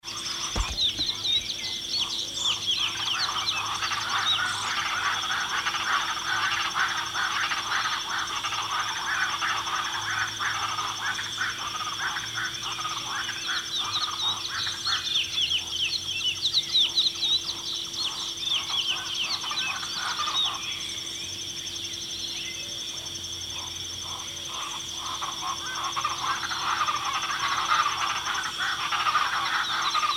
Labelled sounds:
Black-billed Seed Finch (Sporophila atrirostris)
- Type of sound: song
- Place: Zamora-Chinchipe: SE Zumba: turnoff to Chito on La Chonta - El Chorro road, Ecuador
- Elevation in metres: 1150
- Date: 2004-02-12 08:00